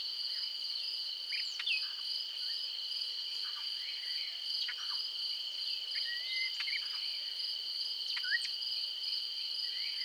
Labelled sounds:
Hooded Oriole (Icterus cucullatus)